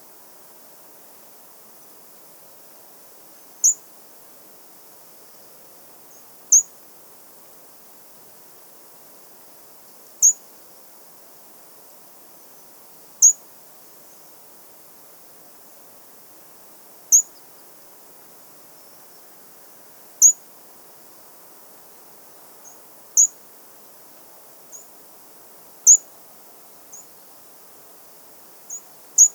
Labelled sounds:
Buffy Helmetcrest (Oxypogon stuebelii)
- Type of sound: call